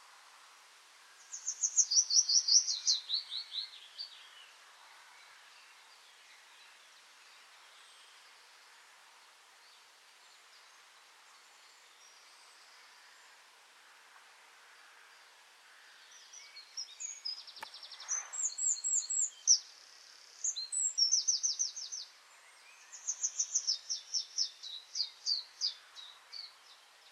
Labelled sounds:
Willow Warbler (Phylloscopus trochilus)
- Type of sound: song